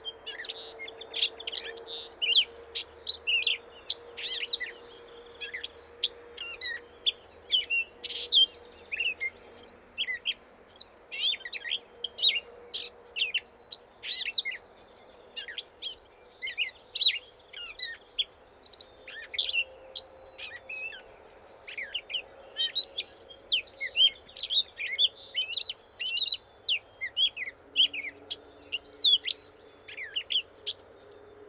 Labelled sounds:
Grey Catbird (Dumetella carolinensis)
- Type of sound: song